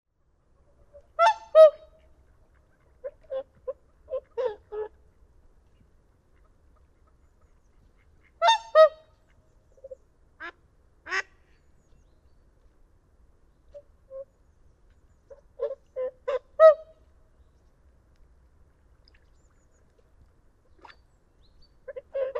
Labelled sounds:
Whooper Swan (Cygnus cygnus)
- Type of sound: call
- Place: Ängelholm Municipality, Skåne län, Sweden
- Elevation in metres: 70
- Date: 2013-02-01 09:30
- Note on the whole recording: Two adults and one juvenile calling